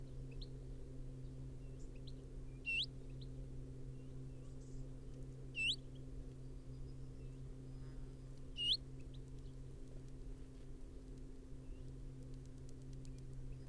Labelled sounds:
Willow Warbler (Phylloscopus trochilus)
- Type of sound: call
- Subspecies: trochilus
- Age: adult
- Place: Ryedale District, (near Weaverthorpe), North Yorkshire, England, United Kingdom
- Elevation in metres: 90
- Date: 2020-08-08 07:00
- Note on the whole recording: Willow warbler call ... dpa 4060s in a parabolic to MixPre3 ... not edited ... background noise